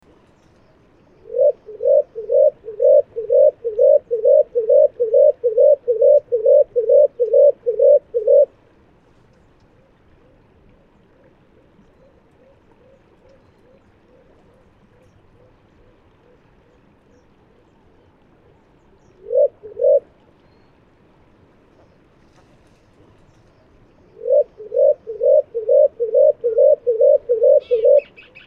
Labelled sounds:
White-winged Collared Dove (Streptopelia reichenowi)
- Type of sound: song
- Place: Dawa River, Ethiopia
- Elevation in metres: 750
- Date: 2015-01-05 08:10
- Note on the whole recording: song from a bird perched hidden low in a large bush, just off a large river through dense thornscrub and some remnant riparian forest